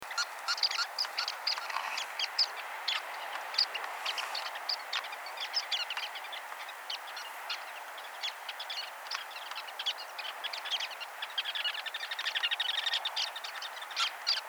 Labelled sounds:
Sociable Weaver (Philetairus socius)
- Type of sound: call
- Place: Koa Dunes to Pofadder, Khâi-Ma Municipality, Namakwa, Northern Cape, South Africa
- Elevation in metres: 1000
- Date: 2019-10-25 11:01